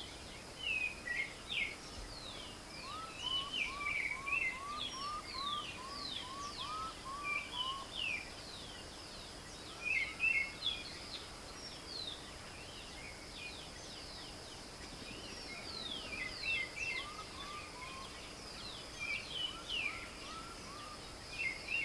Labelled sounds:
Great Thrush (Turdus fuscater)